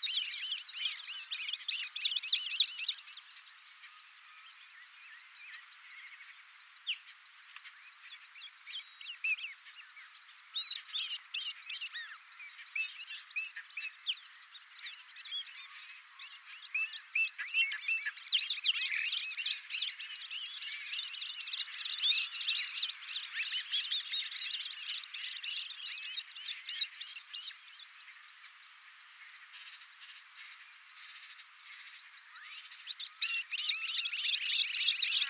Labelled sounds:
Biscutate Swift (Streptoprocne biscutata)